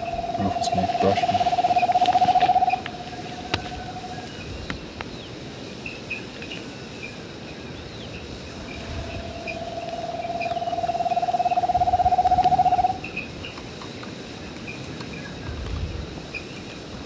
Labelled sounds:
Undulated Antpitta (Grallaria squamigera)
- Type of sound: song